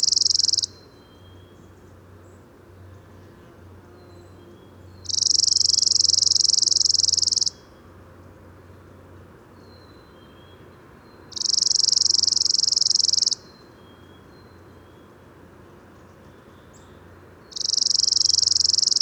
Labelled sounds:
Chipping Sparrow (Spizella passerina)
- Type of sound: song